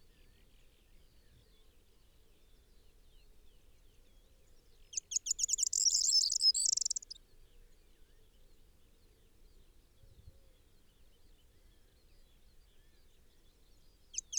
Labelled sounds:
Corn Bunting (Emberiza calandra)
- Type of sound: song